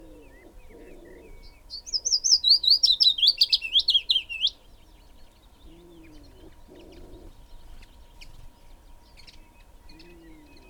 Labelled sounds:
Willow Warbler (Phylloscopus trochilus)
- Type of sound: song
- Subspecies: trochilus
- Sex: male
- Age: adult
- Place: Ryedale District, (near Weaverthorpe), North Yorkshire, England, United Kingdom
- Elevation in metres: 100
- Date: 2020-05-30 05:51
- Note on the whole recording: Willow warbler song ... dpa 4060 clipped to Zoom F6 ... not filtered ... background noise ... lavalier mics clipped to twigs